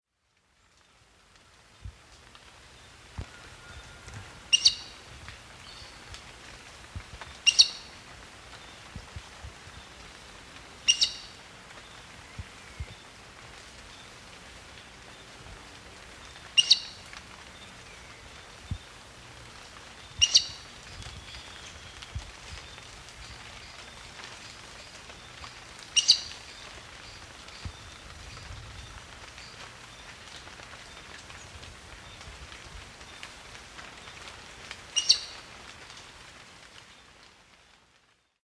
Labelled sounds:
Black-necked Aracari (Pteroglossus aracari)
- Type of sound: call
- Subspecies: aracari
- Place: Serra dos Carajás, Pará, Brazil
- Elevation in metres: 400
- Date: 2002-02-03 10:00
- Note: Calls from a bird in a fruiting tree in terra firme forest